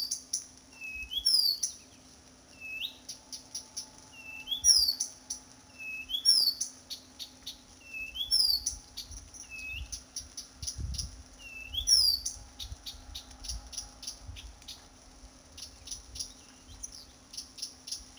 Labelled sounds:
Blyth's Reed Warbler (Acrocephalus dumetorum)
- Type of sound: song